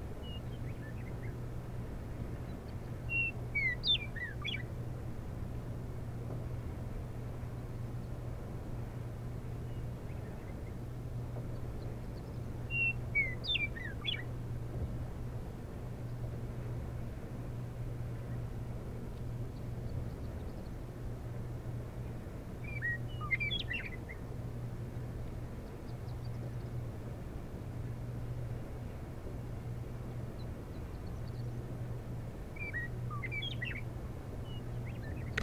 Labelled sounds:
Western Meadowlark (Sturnella neglecta)
- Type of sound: song